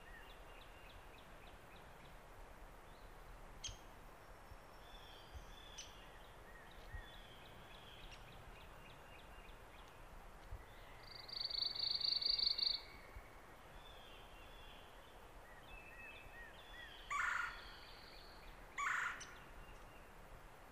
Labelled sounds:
Pine Warbler (Setophaga pinus)
- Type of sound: song